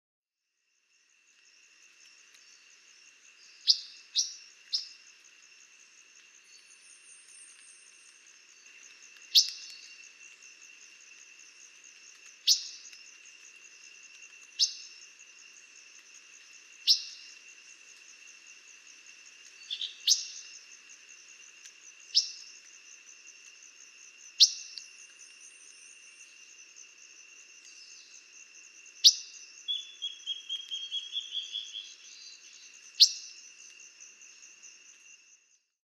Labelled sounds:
Amazonian Grosbeak (Cyanoloxia rothschildii)
- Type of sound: call
- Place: Brownsberg, Brokopondo, Suriname
- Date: 2014-03-18 07:30